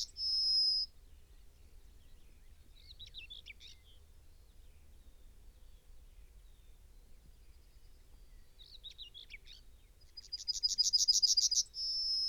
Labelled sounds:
Yellowhammer (Emberiza citrinella)
- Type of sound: song